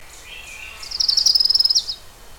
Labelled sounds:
Orange-crowned Warbler (Leiothlypis celata)
- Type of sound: song
- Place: Pinos Altos Mountains, New Mexico, United States
- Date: 1998-05-31 07:00
- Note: ID certainty 100%. (Archiv. tape 76 side A track 15 seq. A)